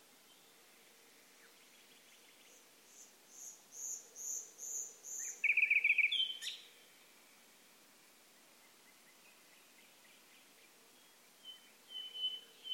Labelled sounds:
Common Nightingale (Luscinia megarhynchos)
- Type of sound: song